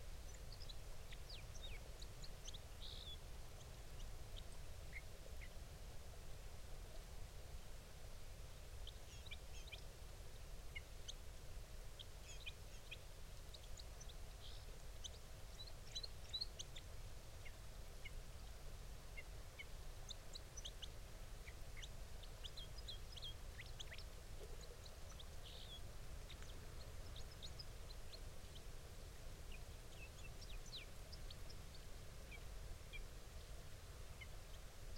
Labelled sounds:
Red Crossbill (Loxia curvirostra)